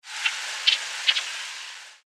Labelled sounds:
Ticking Doradito (Pseudocolopteryx citreola)
- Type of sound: song
- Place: Pichi Renaico, IX Region, Chile
- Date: 2004-11-18